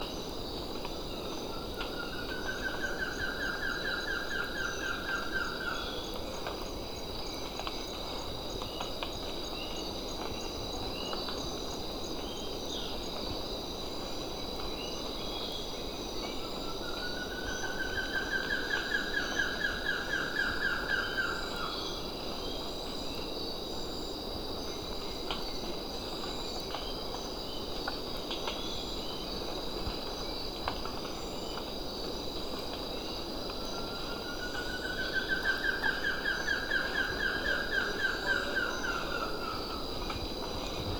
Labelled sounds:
Buff-throated Woodcreeper (Xiphorhynchus guttatus)
- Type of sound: ID certainty 100%. (Archiv. tape 393 side B track 8 seq. A)
- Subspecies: guttatoides